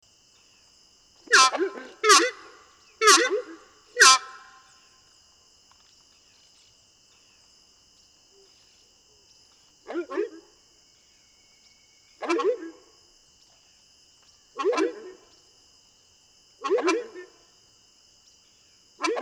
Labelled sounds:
Horned Screamer (Anhima cornuta)
- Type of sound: call
- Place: Puerto Hamburgo, Riberalta, Beni, Bolivia
- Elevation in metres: 130
- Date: 2013-08-30 17:00
- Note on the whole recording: calls from the same birds as in XC146793; immediately after this cut all four flew off towards a nearby lake